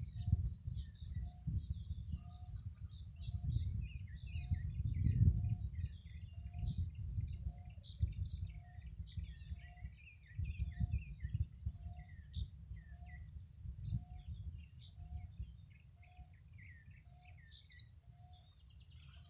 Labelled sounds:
Red-chested Flufftail (Sarothrura rufa)
- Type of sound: call